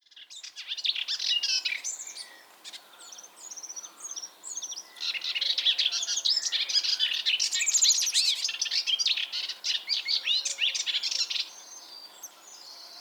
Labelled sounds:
Melodious Warbler (Hippolais polyglotta)
- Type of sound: call, song
- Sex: male
- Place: vakantiepark De Krim, De Cocksdorp, Texel, Noord-Holland, Netherlands
- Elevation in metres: 0
- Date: 2020-05-12 06:30
- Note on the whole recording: apart from the song, several calls can be heard